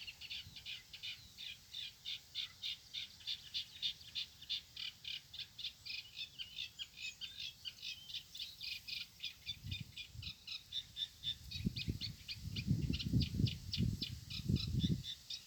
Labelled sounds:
Eurasian Reed Warbler (Acrocephalus scirpaceus)